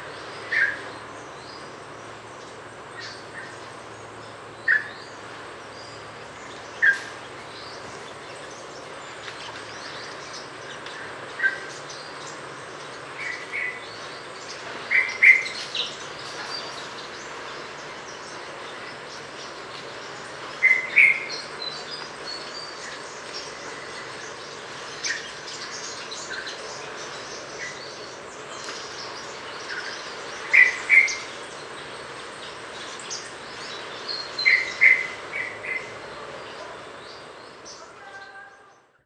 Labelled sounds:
Yellow-vented Bulbul (Pycnonotus goiavier)
- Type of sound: call